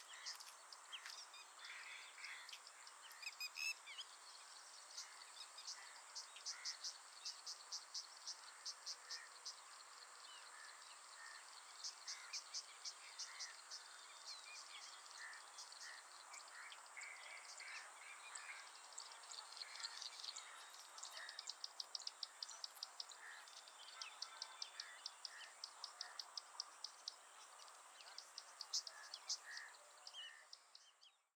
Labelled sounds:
Plain Prinia (Prinia inornata)